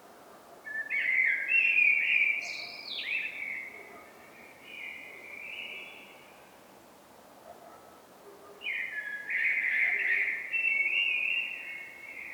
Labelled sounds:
Common Blackbird (Turdus merula)